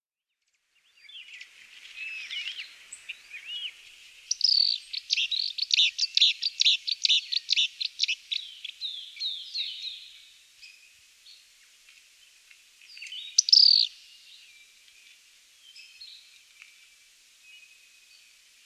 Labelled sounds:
Yellow-billed Tit-Tyrant (Anairetes flavirostris)
- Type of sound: dawn song
- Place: Huaylas, Ancash, Peru
- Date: 2008-07-26 06:30
- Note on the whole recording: ID certainty 100%. (Archiv. tape 532 side A track 99 seq. A)